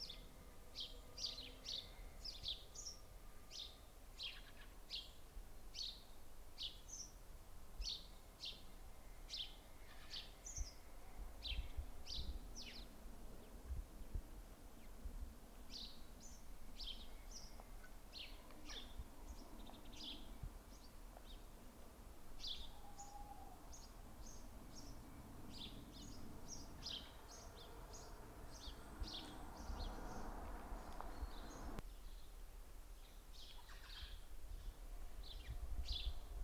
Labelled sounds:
House Sparrow (Passer domesticus)